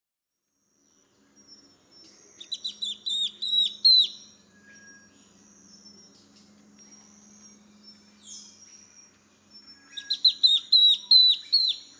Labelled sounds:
Black-throated Antbird (Myrmophylax atrothorax)
- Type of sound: song
- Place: Peperpot, Commewijne, Suriname
- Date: 2007-03-14